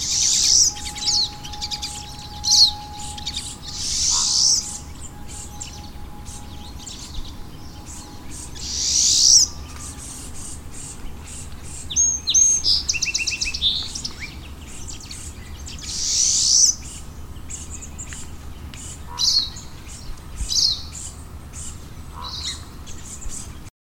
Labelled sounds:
Pine Siskin (Spinus pinus)
- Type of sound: call